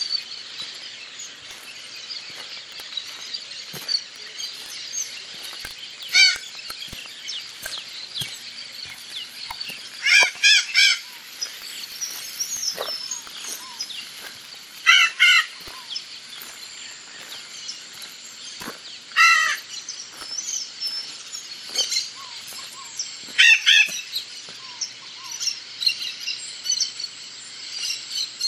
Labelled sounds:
Red-shouldered Macaw (Diopsittaca nobilis)
- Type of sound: song